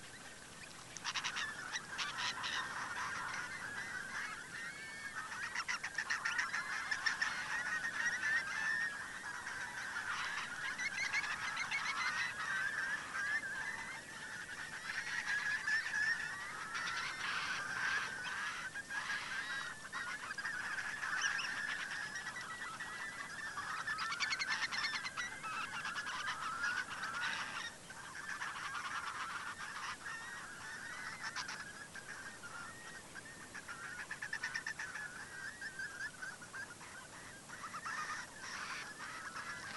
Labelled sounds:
Eurasian Whimbrel (Numenius phaeopus)
- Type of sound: chatter